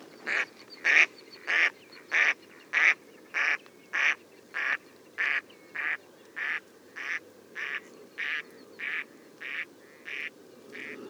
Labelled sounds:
Mallard (Anas platyrhynchos)
- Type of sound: flight call
- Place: Arrondissement des Sables-d'Olonne (near La Barre-de-Monts), Vendée, Pays de la Loire, Lim80, France
- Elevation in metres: 0
- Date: 2021-04-19 21:09